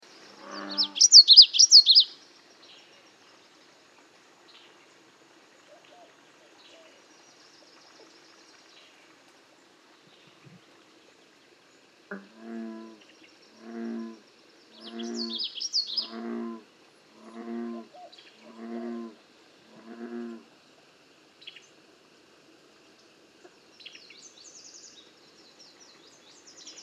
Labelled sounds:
Common Yellowthroat (Geothlypis trichas)
- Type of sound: call, song
- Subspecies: chryseola
- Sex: male
- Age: adult
- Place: San Bernardino National Wildlife Refuge, Cochise County, Arizona, United States
- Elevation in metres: 1100
- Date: 2020-04-29 06:43
- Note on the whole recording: singing as it moved around the tops of a cattail bed on semi-exposed perches; male